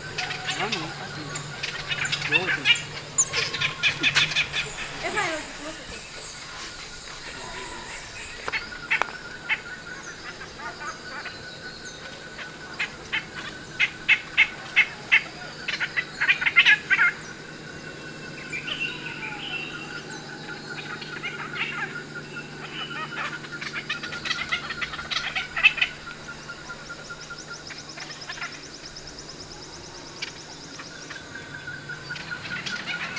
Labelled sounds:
Swamp Palm Bulbul (Thescelocichla leucopleura)